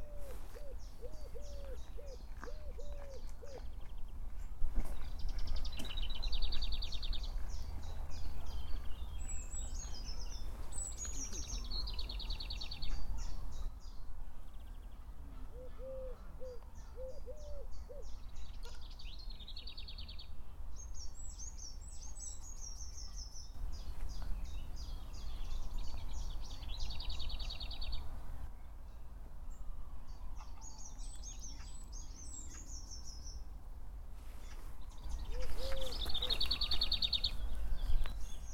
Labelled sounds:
Lesser Whitethroat (Curruca curruca)
- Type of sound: song